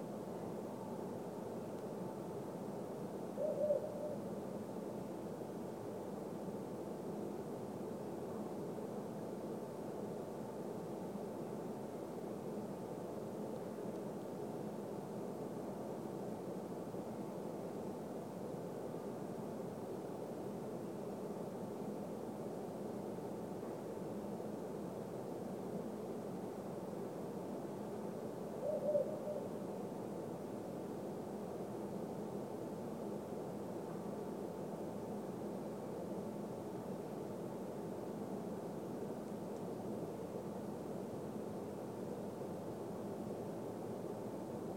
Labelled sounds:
Himalayan Owl (Strix nivicolum)
- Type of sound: song